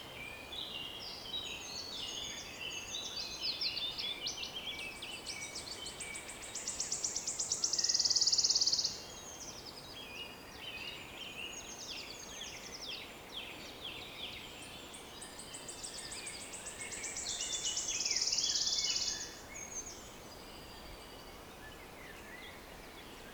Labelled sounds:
Wood Warbler (Phylloscopus sibilatrix)
- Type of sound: song